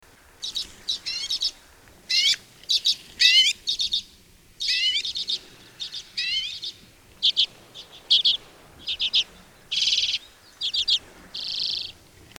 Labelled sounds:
Arctic Redpoll (Acanthis hornemanni)
- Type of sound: song
- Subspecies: exilipes
- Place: Cape Nome, Nome Census Area, Alaska, United States
- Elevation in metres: 100
- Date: 2013-05-22 20:00
- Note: individual #7. Natural vocalization; songs from a pair of birds perched low in a large patch of willows just off the ocean. Both were visually confirmed as Hoary Redpoll